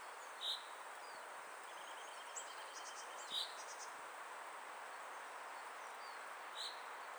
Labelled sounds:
Common Chaffinch (Fringilla coelebs)
- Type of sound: call
- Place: Kleistpark, Frankfurt (Oder), Germany
- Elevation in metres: 60
- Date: 2024-03-26 12:08